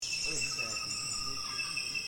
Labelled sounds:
Yellow-throated Nicator (Nicator vireo)
- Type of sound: song
- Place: Lobeke National Park, Petite savanna, Cameroon
- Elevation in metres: 420
- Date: 2019-03-14 06:00
- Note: Same male as XC486771, but 30 minutes later. Same habitat conditions